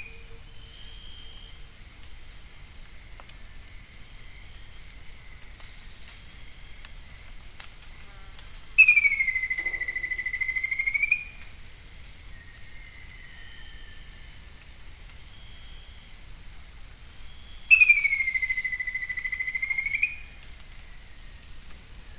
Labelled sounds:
Rufous-capped Antthrush (Formicarius colma)